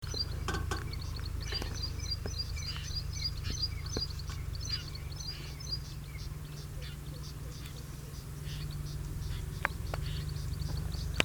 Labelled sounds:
Ashy Prinia (Prinia socialis)
- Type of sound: song
- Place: naghnath road, India
- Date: 2012-04-10